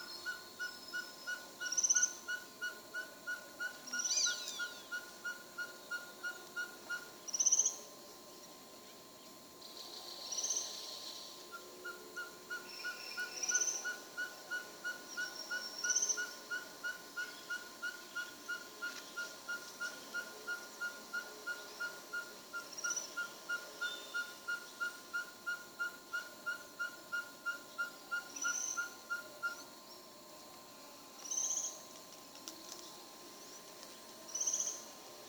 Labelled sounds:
Ferruginous Pygmy Owl (Glaucidium brasilianum)
- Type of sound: call